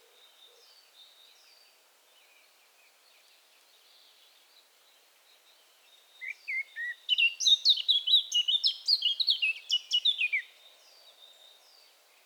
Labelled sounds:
Eurasian Blackcap (Sylvia atricapilla)
- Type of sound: song